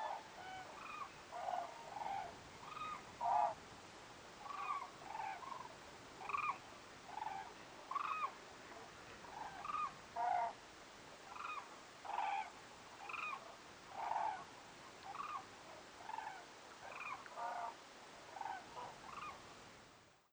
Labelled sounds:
Common Crane (Grus grus)